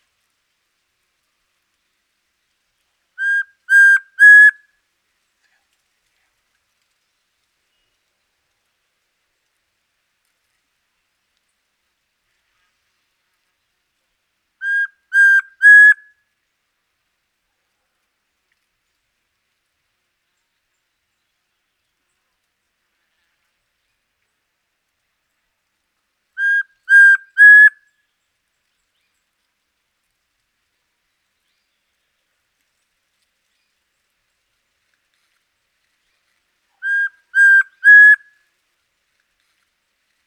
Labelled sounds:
Rusty-tinged Antpitta (Grallaria przewalskii)
- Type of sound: song